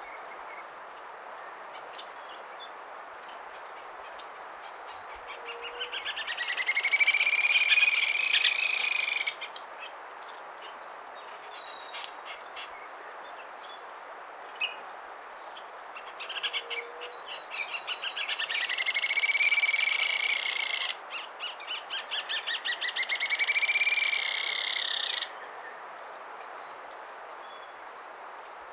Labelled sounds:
Rufous-tailed Jacamar (Galbula ruficauda)